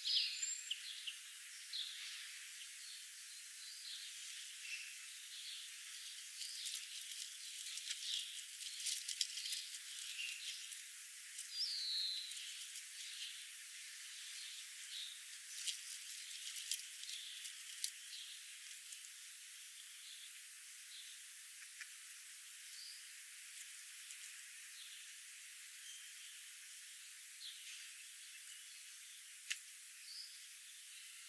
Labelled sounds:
European Greenfinch (Chloris chloris)
- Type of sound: song